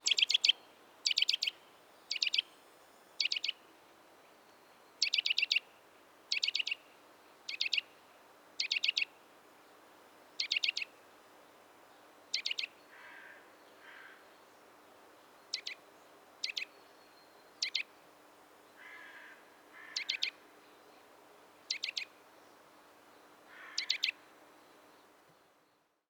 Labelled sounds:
Eurasian Nuthatch (Sitta europaea)
- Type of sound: call
- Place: Tartu, Tartu City, Tartu maakond, Estonia
- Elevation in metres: 70
- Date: 2024-01-28 11:30
- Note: Dwyt calls. hpf